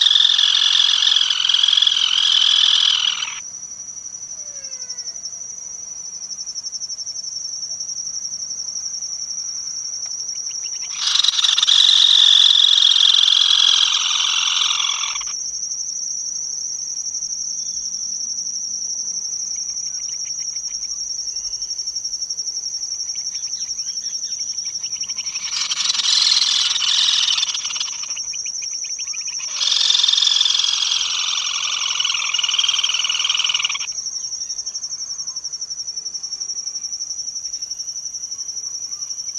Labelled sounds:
Rufous-sided Crake (Laterallus melanophaius)
- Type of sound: song